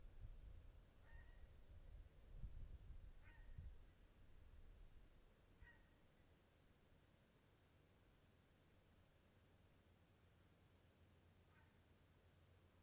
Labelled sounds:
Grey Heron (Ardea cinerea)
- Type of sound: nocturnal flight call
- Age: adult
- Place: Kinloch, Isle of Rum, Scotland, United Kingdom
- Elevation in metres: 10
- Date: 2021-03-19 22:08